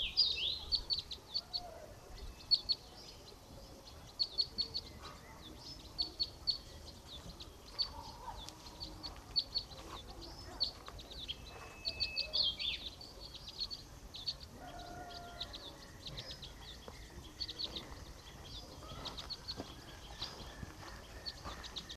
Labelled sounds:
Red Crossbill (Loxia curvirostra)
- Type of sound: call